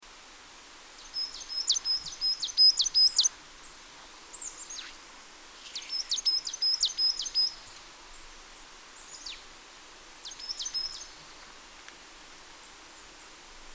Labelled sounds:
Marsh Tit (Poecile palustris)
- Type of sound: song
- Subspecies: palustris
- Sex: male
- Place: Belsk Duży (near Mała Wieś), Grójec County, Masovian Voivodeship, Poland
- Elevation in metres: 190
- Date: 2013-02-21 15:30